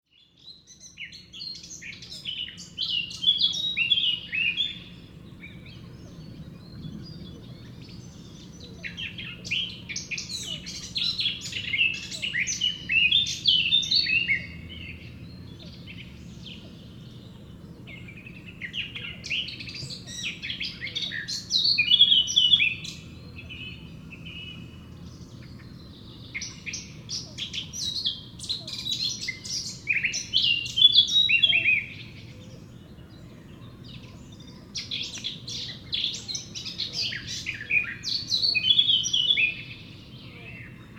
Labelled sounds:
Eurasian Blackcap (Sylvia atricapilla)
- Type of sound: song
- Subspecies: atricapilla
- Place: Rihtniemi, Pyhäranta, Southwestern Finland, Finland
- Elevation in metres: 0
- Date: 2007-07-03 06:00